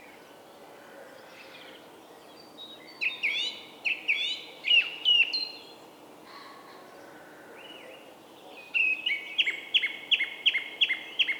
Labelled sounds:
Song Thrush (Turdus philomelos)
- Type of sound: song